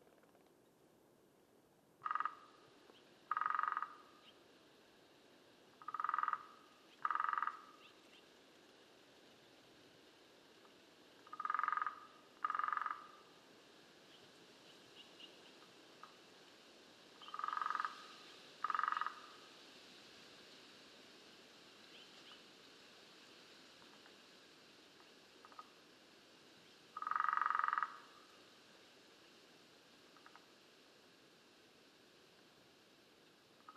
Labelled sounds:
Arizona Woodpecker (Leuconotopicus arizonae)
- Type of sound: drumming